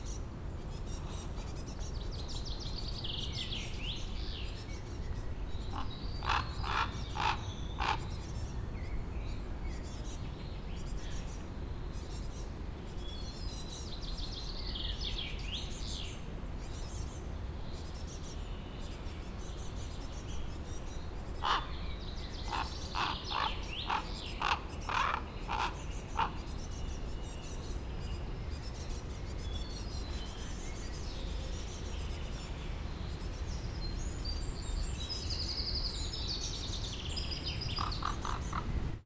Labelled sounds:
Northern Raven (Corvus corax)
- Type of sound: call